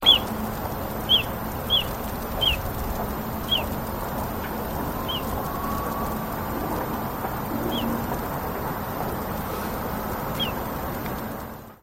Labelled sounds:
Long-billed Plover (Charadrius placidus)
- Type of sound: call
- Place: West Daejeon, South Korea
- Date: 2012-04-07 09:25
- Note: Bird observed